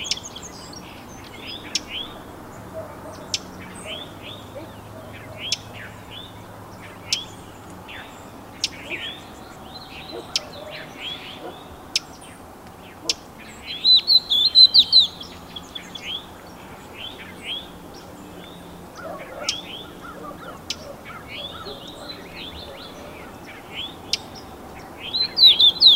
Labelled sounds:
Red Fox Sparrow (Passerella iliaca)